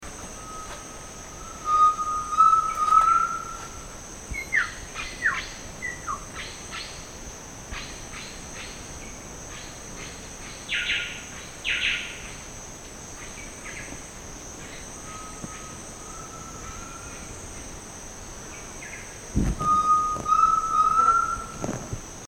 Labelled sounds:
Undulated Tinamou (Crypturellus undulatus)
- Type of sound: song
- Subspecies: yapura
- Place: Carauari, State of Amazonas, Brazil
- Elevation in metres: 100
- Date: 2014-09-16 07:30